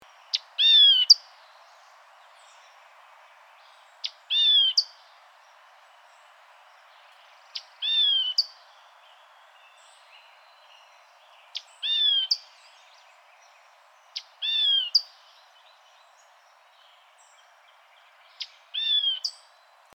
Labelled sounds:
White-eyed Vireo (Vireo griseus)
- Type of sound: song
- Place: Redding Recreaction Area, Ozark NF, Franklin Co., Arkansas, United States
- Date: 2009-04-25 08:30